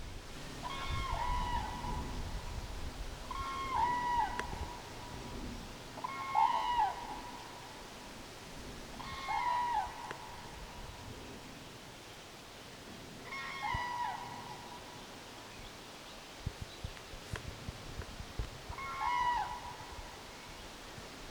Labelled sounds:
Common Crane (Grus grus)
- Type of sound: alarm call
- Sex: female, male
- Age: adult
- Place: Gmina Trzcianne (near Brzeziny), Mońki County, Podlaskie Voivodeship, Poland
- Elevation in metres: 100
- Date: 2022-05-22 13:00